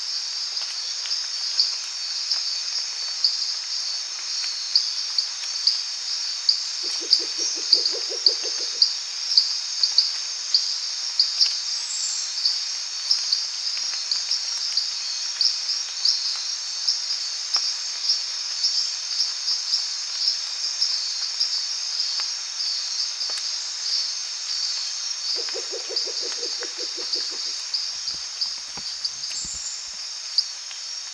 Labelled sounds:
Spectacled Owl (Pulsatrix perspicillata)
- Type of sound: song